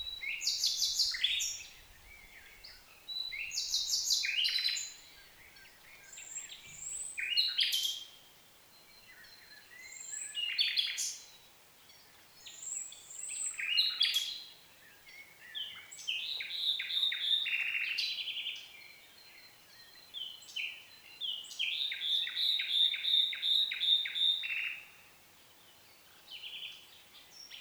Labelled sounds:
Common Nightingale (Luscinia megarhynchos)
- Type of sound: song